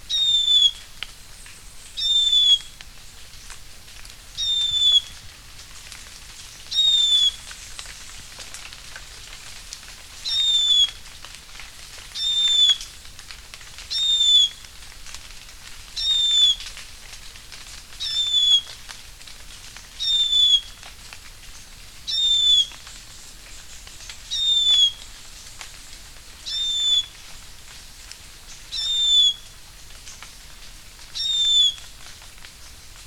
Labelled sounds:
Unicolored Antwren (Myrmotherula unicolor)
- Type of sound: song